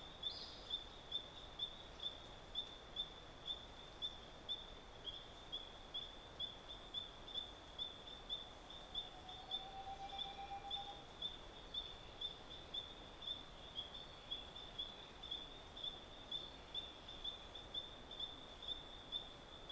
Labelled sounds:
Moustached Antpitta (Grallaria alleni)
- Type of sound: song